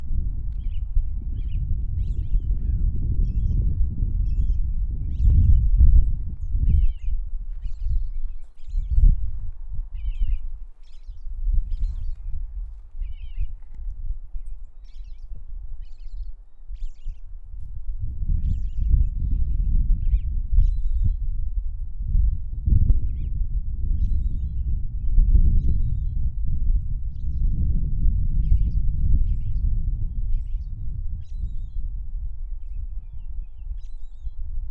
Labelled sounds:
American Robin (Turdus migratorius)
- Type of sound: song
- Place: Niven Lake Park (near Yellowknife), Fort Smith Region, Northwest Territories, Canada
- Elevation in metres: 180
- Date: 2019-05-26 09:00